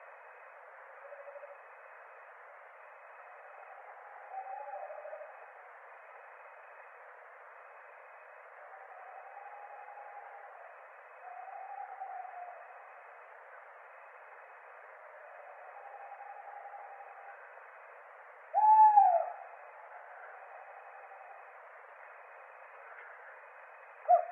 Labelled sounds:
Tawny Owl (Strix aluco)
- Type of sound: call